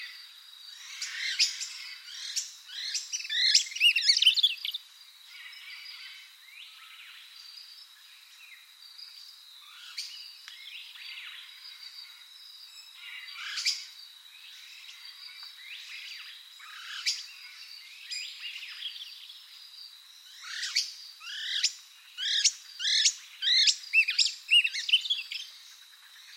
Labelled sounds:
Baird's Flycatcher (Myiodynastes bairdii)
- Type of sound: dawn song, song
- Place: Quebrada Frejolillo - Piura, Peru
- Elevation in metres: 500
- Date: 2015-07-07 07:00